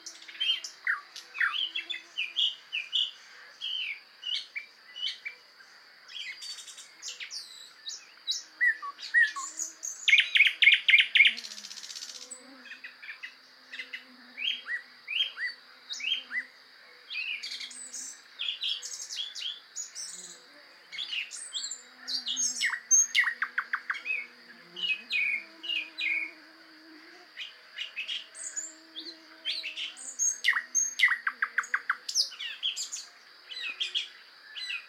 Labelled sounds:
Thrush Nightingale (Luscinia luscinia)
- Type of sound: song